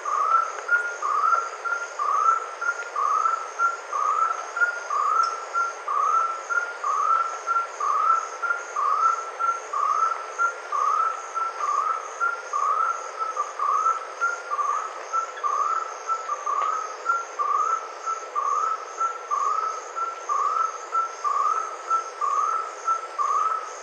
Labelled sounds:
Chestnut-headed Crake (Rufirallus castaneiceps)
- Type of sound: song